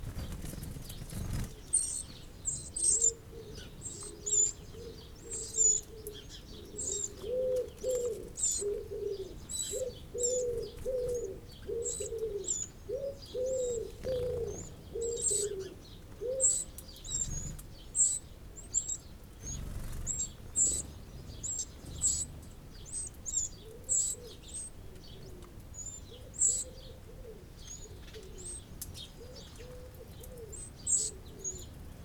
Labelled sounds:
Eurasian Wren (Troglodytes troglodytes)
- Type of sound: call
- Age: juvenile
- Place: Ryedale District (near Helperthorpe), North Yorkshire, England, United Kingdom
- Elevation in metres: 80
- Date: 2014-07-19 05:39
- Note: Wren fledgling calls soundscape ... not filtered ... LS 11 integral mics ... recorded close to nest